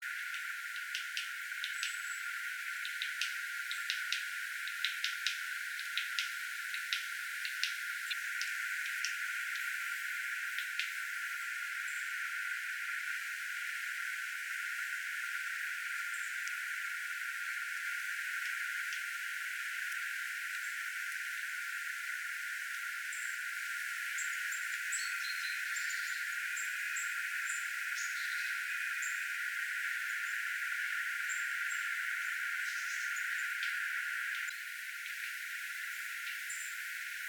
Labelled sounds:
Eurasian Nuthatch (Sitta europaea)
- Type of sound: splits wood nut (córylus avellána) on oak crust
- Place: Cheboksary, gorod Cheboksary, Республика Чувашская - Чувашия, Russian Federation
- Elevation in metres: 190
- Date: 2014-09-08 09:30